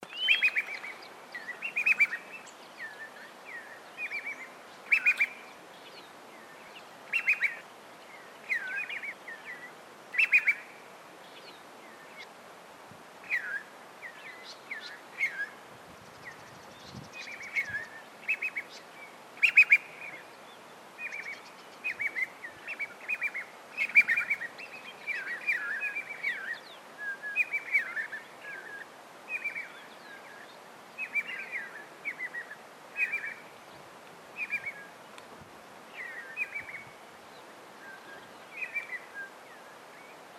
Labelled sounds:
Red-faced Mousebird (Urocolius indicus)
- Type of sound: call
- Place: Grahamstown, Western District, Eastern Cape, South Africa
- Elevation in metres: 360
- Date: 2019-01-21 10:00
- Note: A small flock seen and heard calling from bushes in a valley in mid summer